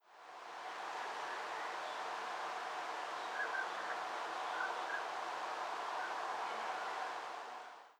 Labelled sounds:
Northern Pintail (Anas acuta)
- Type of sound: nocturnal flight call
- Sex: male
- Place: Middelfart, Denmark
- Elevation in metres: 10
- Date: 2020-03-03 20:08